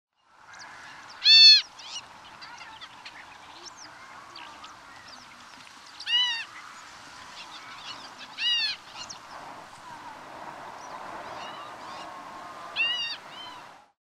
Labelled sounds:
Spot-breasted Lapwing (Vanellus melanocephalus)
- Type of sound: call
- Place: Dinsho wetlands, Ethiopia
- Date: 2015-12-09 13:00